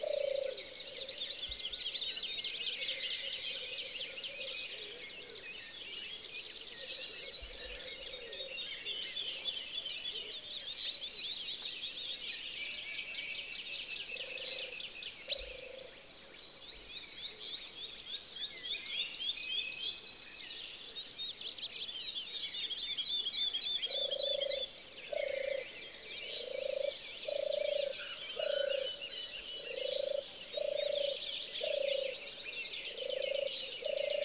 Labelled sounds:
European Turtle Dove (Streptopelia turtur)
- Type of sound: song